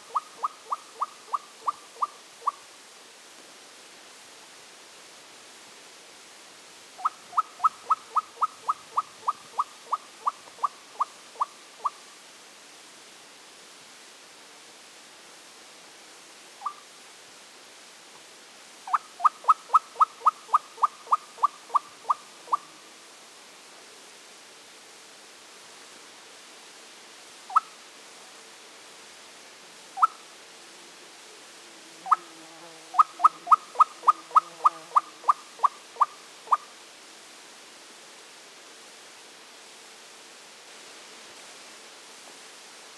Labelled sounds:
Moustached Turca (Pteroptochos megapodius)